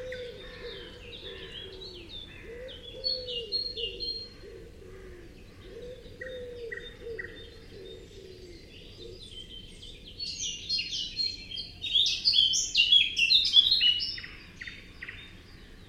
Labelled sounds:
Eurasian Blackcap (Sylvia atricapilla)
- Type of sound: song